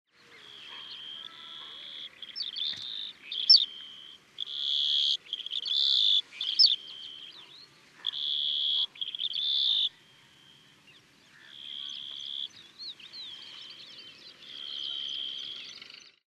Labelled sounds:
Ashy-crowned Sparrow-Lark (Eremopterix griseus)
- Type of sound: song
- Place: Bharatpur, Rajasthan, India
- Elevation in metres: 180
- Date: 2019-02-20 09:30